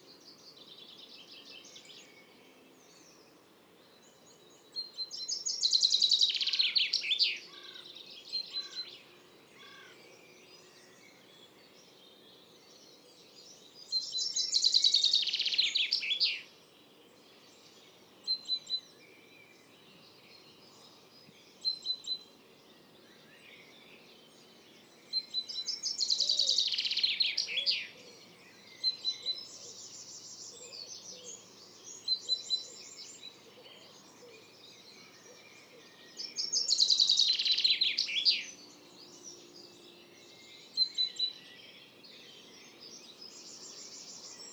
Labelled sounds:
Common Chaffinch (Fringilla coelebs)
- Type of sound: song